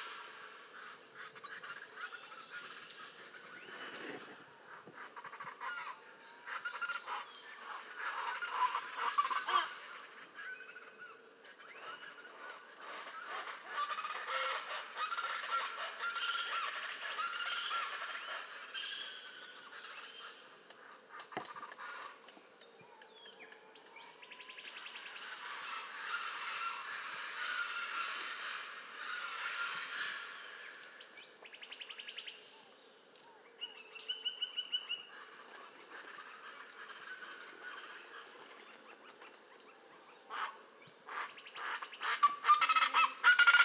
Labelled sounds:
Rufous-bellied Chachalaca (Ortalis wagleri)